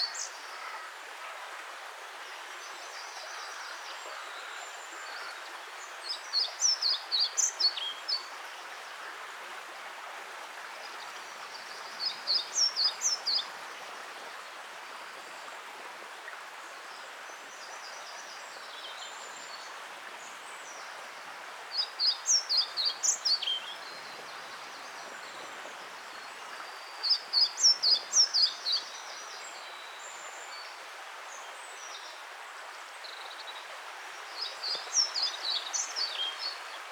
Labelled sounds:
European Pied Flycatcher (Ficedula hypoleuca)
- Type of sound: song